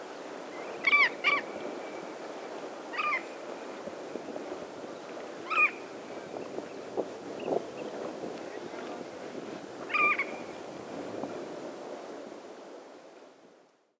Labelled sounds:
Crab-plover (Dromas ardeola)
- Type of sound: flight call
- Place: Al Hadd, Ash Sharqiyah South Governorate, Oman
- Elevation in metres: 0
- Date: 2021-11-14 09:00